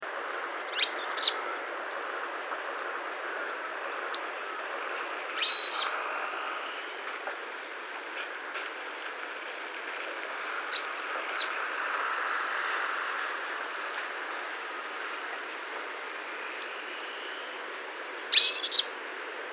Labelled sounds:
Striated Earthcreeper (Geocerthia serrana)
- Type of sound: call
- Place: Abra Portuchuelo, Ancash, Peru
- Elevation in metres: 4200
- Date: 2010-01-23 13:00